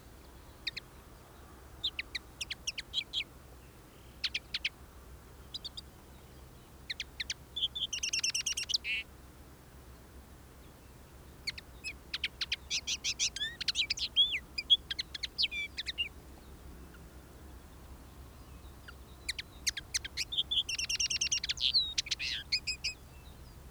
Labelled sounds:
Common Linnet (Linaria cannabina)